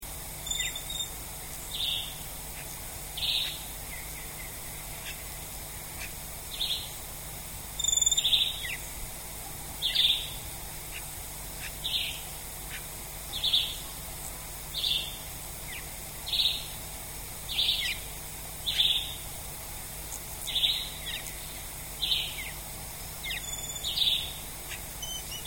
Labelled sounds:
Chestnut-crowned Becard (Pachyramphus castaneus)
- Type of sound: call
- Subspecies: castaneus
- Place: Parque do Zizo, Sao Paulo State, Brazil
- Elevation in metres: 630
- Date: 2005-11-29 13:10
- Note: a pair foraging along a road